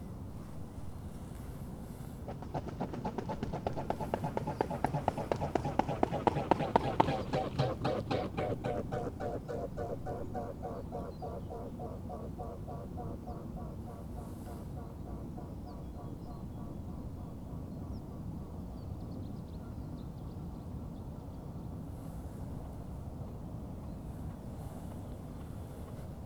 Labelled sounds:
Mute Swan (Cygnus olor)
- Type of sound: wingbeats
- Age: adult
- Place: Provincial Recreation and Nature De Gavers (near Harelbeke), West-Vlaanderen, Vlaams Gewest, Belgium
- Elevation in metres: 10
- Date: 2023-04-30 08:00
- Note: take off